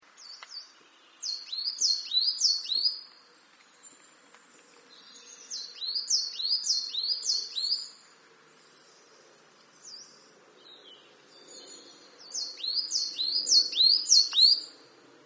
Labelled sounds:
Coal Tit (Periparus ater)
- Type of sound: song
- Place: Torrent del Castell, PN.Montserrat, Spain
- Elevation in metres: 440
- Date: 2014-10-11 09:54